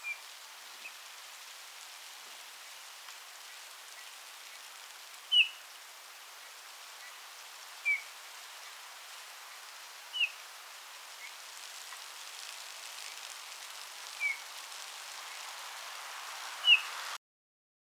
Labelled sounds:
Eurasian Bullfinch (Pyrrhula pyrrhula)
- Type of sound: song